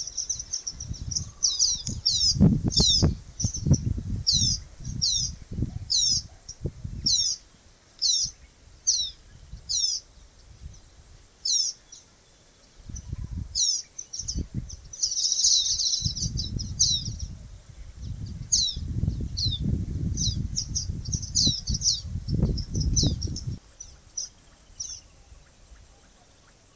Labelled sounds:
Black-rumped Waxbill (Estrilda troglodytes)